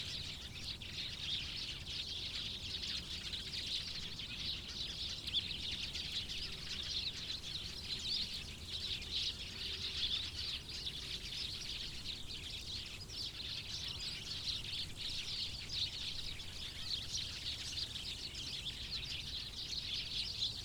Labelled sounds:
Eurasian Tree Sparrow (Passer montanus)
- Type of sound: call